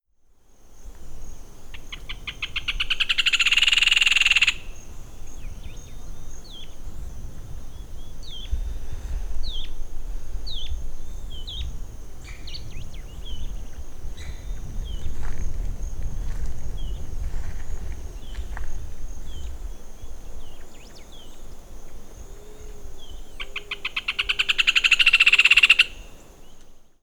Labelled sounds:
Rufous Hornero (Furnarius rufus)
- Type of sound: alarm call, call
- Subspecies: rufus
- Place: Reserva estrica Quebrada de las higueritas, Argentina
- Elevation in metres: 650
- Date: 2018-03-02 07:30